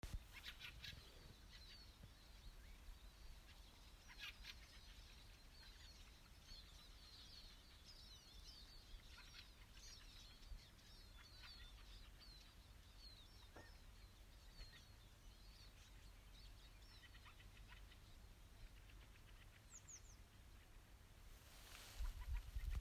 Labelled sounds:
Eurasian Siskin (Spinus spinus)
- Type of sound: call
- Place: Uppsala, Uppsala län, Sweden
- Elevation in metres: 10
- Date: 2019-11-02 14:30